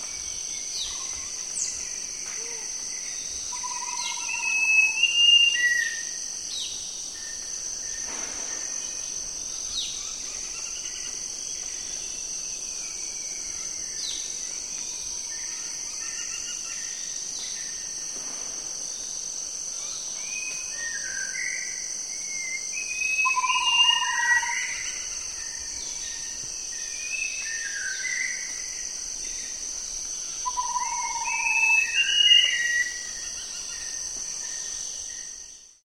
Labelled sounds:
Sooty-capped Babbler (Malacopteron affine)
- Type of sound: song